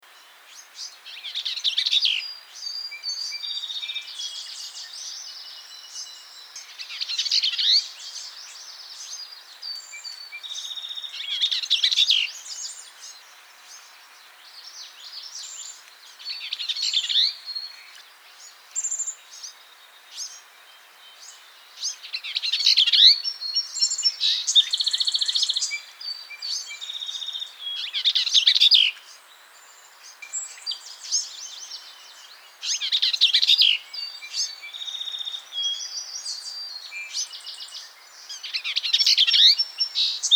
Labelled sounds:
Bell's Vireo (Vireo bellii)
- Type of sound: song
- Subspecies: pusillus
- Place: San Joquin Wildlife Sanctuary, Irvine, Orange County, California, United States
- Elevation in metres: 10
- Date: 2015-05-17 09:45
- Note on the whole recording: heavily edited